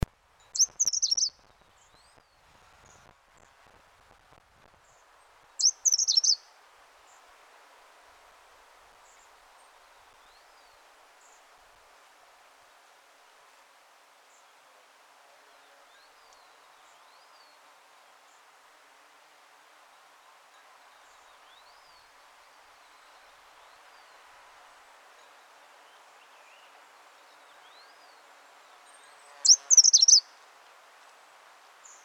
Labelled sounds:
Grey-sided Bush Warbler (Cettia brunnifrons)
- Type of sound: song
- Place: Gaoligongshan National Nature Reserve, China
- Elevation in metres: 1800
- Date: 2002-06-26 11:45